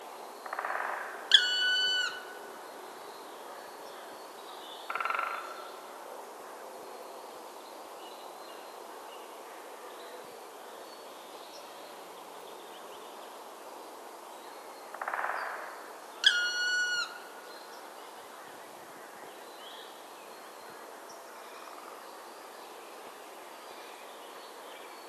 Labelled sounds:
Black Woodpecker (Dryocopus martius)
- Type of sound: call
- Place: Wileroltigen, Laupen, Bern, Switzerland
- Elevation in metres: 550
- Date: 2018-03-25 11:30